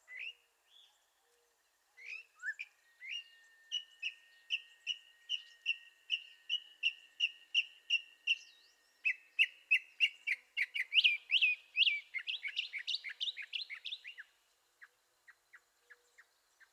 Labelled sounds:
Northern Mockingbird (Mimus polyglottos)